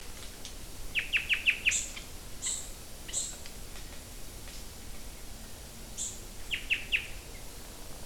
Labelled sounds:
Rufous-margined Antwren (Herpsilochmus rufimarginatus)
- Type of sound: call
- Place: Itapoá - Volta Velha, Santa Catarina, Brazil
- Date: 2004-08-09 07:30
- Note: ID certainty 100%. (Archiv. tape 333 side B track 3 seq. B)